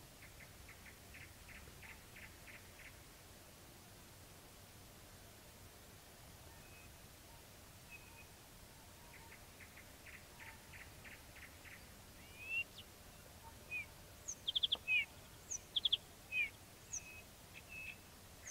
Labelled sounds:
Blyth's Reed Warbler (Acrocephalus dumetorum)